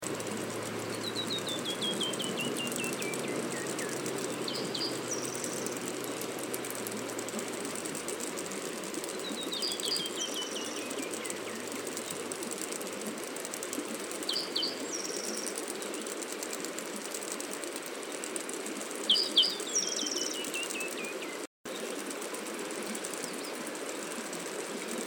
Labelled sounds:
Canyon Wren (Catherpes mexicanus)
- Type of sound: song
- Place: Birch Creek Canyon, Lander County, Nevada, United States
- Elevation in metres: 2000
- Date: 2022-06-23 08:50